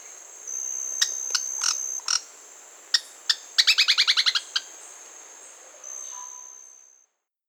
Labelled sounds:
Black-and-white Tody-Flycatcher (Poecilotriccus capitalis)
- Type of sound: call, song
- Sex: male
- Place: Reserva Natural La Isla Escondida, Orito, Putumayo, Colombia
- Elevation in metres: 850
- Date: 2019-01-02 14:30